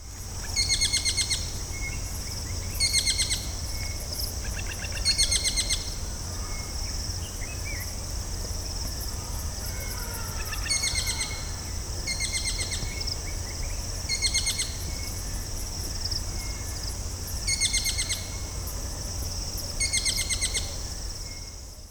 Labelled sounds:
Woodland Kingfisher (Halcyon senegalensis)
- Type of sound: call
- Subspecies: senegalensis
- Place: Botanical Gardens Entebbe, Wakisso District, Uganda
- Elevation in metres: 1100
- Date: 2013-06-10 18:45